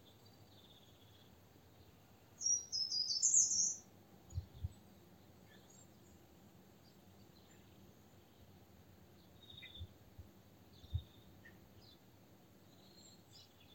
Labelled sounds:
Short-toed Treecreeper (Certhia brachydactyla)
- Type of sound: song
- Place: Soto del Real, Spain
- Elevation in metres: 950
- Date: 2020-03-26 10:08
- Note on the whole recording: Grabado en Urbanización de baja densidad de población y arbolado abundante. Grabación amplificada